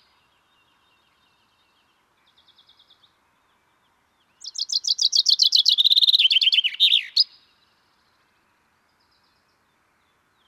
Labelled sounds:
Common Chaffinch (Fringilla coelebs)
- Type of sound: song